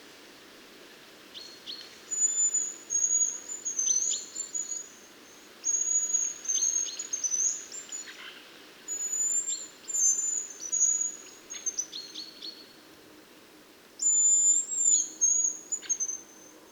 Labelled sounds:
Hazel Grouse (Tetrastes bonasia)